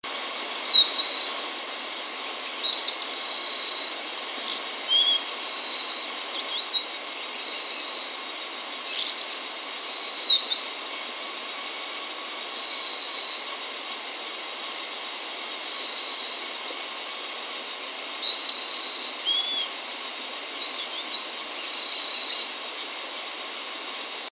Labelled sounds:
Rufous-browed Flycatcher (Anthipes solitaris)
- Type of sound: song
- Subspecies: solitaris
- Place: Danau Ranau, Bukit Barisan Selatan NP, Lampung, Sumatra, Indonesia
- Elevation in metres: 1600
- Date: 2009-07-05